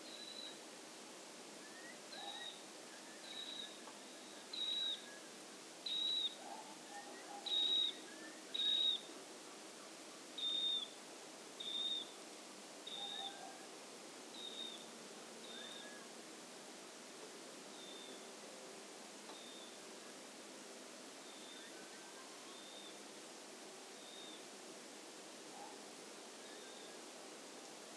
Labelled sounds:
Dunlin (Calidris alpina)